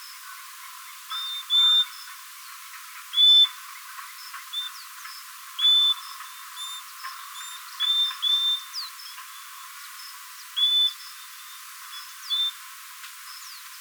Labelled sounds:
Purple-throated Euphonia (Euphonia chlorotica)
- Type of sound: call